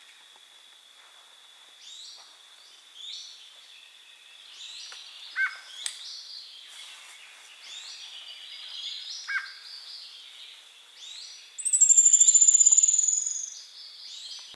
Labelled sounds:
Ocellated Piculet (Picumnus dorbignyanus)
- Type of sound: song